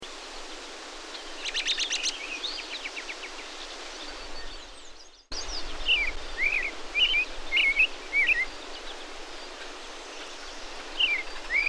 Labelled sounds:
American Robin (Turdus migratorius)
- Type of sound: call, song
- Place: 3 km south of Fishing Lake, SK, Canada
- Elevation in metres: 3
- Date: 2013-06-16 15:30
- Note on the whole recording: adult male AMRO with strong white tail corners